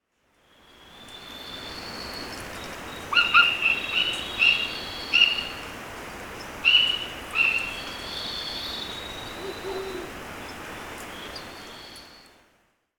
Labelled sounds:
Hodgson's Frogmouth (Batrachostomus hodgsoni)
- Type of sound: call
- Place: Doi Pha Hom Pok National Park (Doi Lang East), Thailand
- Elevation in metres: 1800
- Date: 2016-03-05 19:30